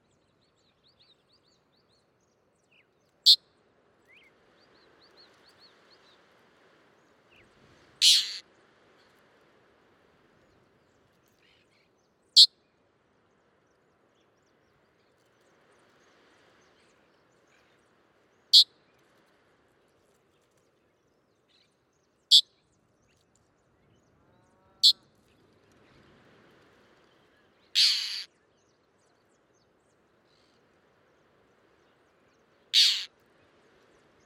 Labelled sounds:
Chalk-browed Mockingbird (Mimus saturninus)
- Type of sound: call